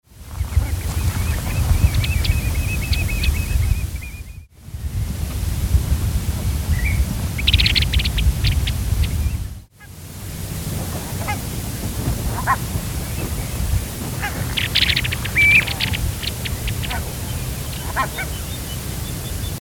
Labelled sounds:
Broad-billed Sandpiper (Calidris falcinellus)
- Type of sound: call
- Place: Hallands Väderö, Sweden
- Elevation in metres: 5
- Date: 2018-05-17 17:00
- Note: Flock of 3-5 birds flushed on 17 and 18 May